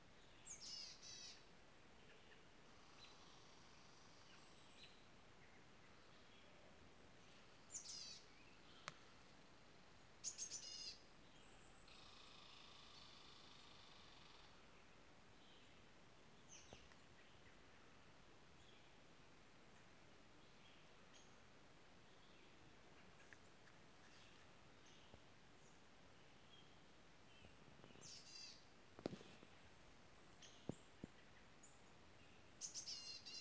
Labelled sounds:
Boreal Chickadee (Poecile hudsonicus)
- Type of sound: song
- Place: North Elba (near Lake Placid), Essex County, New York, United States
- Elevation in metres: 650
- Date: 2015-12-06 07:20